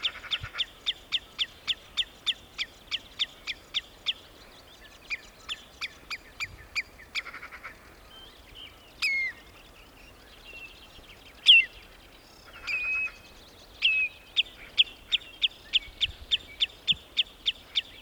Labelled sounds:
Common Redshank (Tringa totanus)
- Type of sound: alarm call